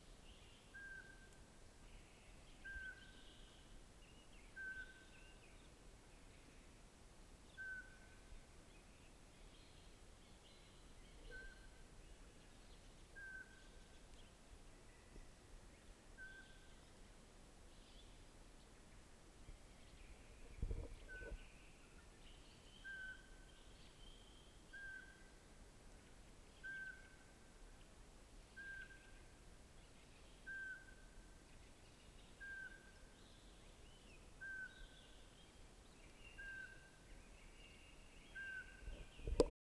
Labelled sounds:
Eurasian Pygmy Owl (Glaucidium passerinum)
- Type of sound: song